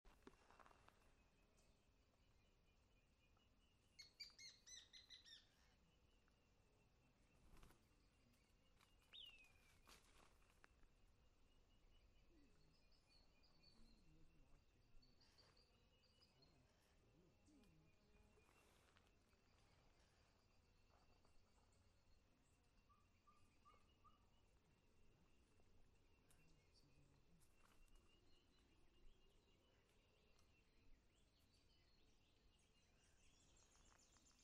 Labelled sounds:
Rusty-headed Spinetail (Synallaxis fuscorufa)
- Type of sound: song
- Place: above RNA El Dorado, Sierra de Santa Marta, Magdalena, Colombia
- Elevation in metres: 2600
- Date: 2016-04-05 08:30
- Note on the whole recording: Two different birds (probably a pair)